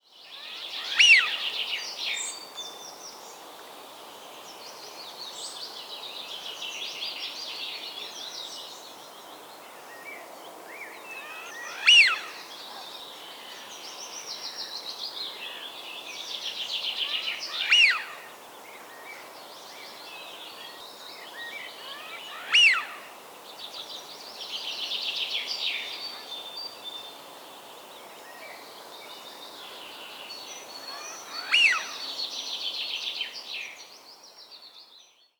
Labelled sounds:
Eurasian Wigeon (Mareca penelope)
- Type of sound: song
- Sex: male
- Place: Viikki-Vanhankaupunginlahti, Helsinki, Uusimaa, Finland
- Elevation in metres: 0
- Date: 2021-05-16 07:40